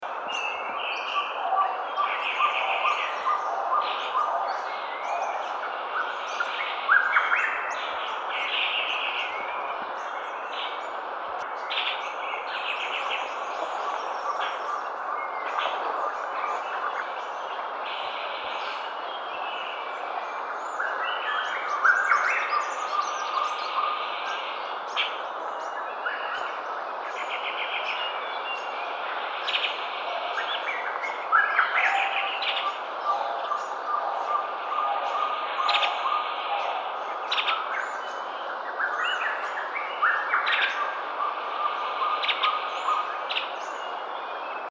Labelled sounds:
Bar-tailed Trogon (Apaloderma vittatum)
- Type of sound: song
- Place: Chowo Forest patch, Nyika NP, Zambia
- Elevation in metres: 2200
- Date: 2015-12-01 07:20